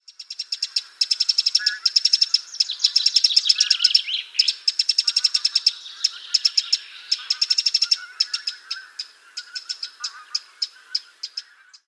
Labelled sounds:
Eurasian Wren (Troglodytes troglodytes)
- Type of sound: call
- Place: Levanger, Nord-Trøndelag, Norway
- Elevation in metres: 260
- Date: 2017-04-02 07:00